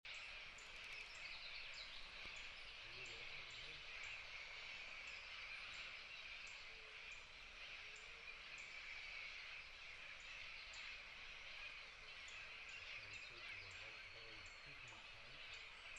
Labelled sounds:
Mitred Parakeet (Psittacara mitratus)
- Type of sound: call
- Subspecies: mitratus
- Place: Refugio Los Volcanes, Santa Cruz, Bolivia
- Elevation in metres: 1100
- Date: 2016-09-07 06:30
- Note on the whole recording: Huge numbers (at least 1000 in total), comprising smaller flocks, each 100s strong, flying over high in early morning, leaving their roost sites and heading out into the forest to feed